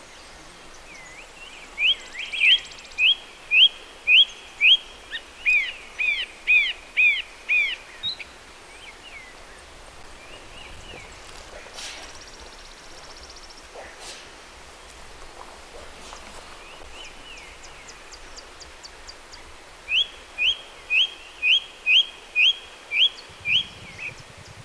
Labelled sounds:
Chinese Thrush (Turdus mupinensis)
- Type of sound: song
- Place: Beishan National Forest Park, Haidong, Qinghai, China
- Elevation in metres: 3200
- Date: 2014-07-01 07:00